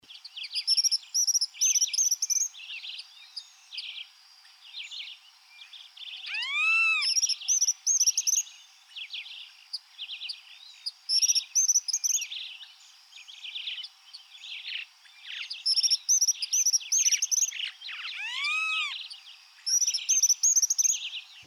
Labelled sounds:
Tropical Kingbird (Tyrannus melancholicus)
- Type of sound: song
- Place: Rio Preto, Itanhaém, São Paulo, Brazil
- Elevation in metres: 20
- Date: 2016-12-21 05:00